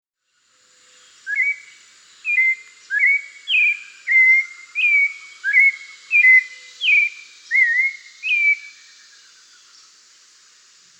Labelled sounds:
Clay-colored Thrush (Turdus grayi)
- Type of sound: song
- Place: Esquinas lodge, Piedras Blancas NP, Puntarenas, Costa Rica
- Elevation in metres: 100
- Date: 2010-03-19 16:00